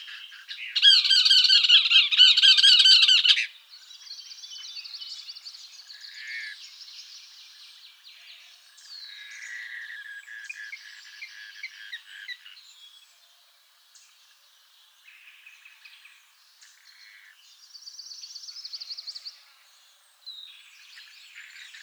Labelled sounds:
Cassin's Kingbird (Tyrannus vociferans)
- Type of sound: call
- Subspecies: vociferans
- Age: adult
- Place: Las Cienegas National Conservation Area (Empire Gulch), Pima County, Arizona, United States
- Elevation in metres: 1400
- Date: 2020-05-15 07:55
- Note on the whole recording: pair in lower canopy of tall cottonwood, 20 m up, giving loud interactions plus several soft, growling series of conversational interactions, e.g., after 0:23